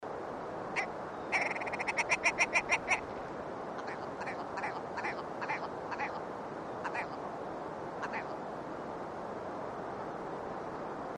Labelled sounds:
Willow Ptarmigan (Lagopus lagopus)
- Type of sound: song
- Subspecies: alascensis
- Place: Herron Glacier, Alaska, United States
- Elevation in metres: 1115
- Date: 2012-07-22